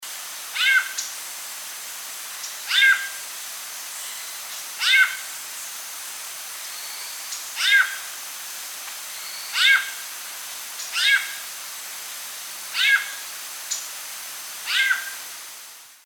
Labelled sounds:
White-necked Thrush (Turdus albicollis)
- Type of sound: call
- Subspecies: albicollis
- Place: Ubatuba, SP. Sertão das Cotias, Brazil
- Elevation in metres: 100
- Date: 1997-05-30 07:00